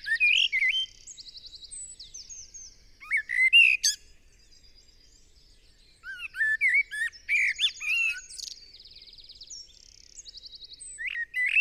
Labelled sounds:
Common Blackbird (Turdus merula)
- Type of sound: song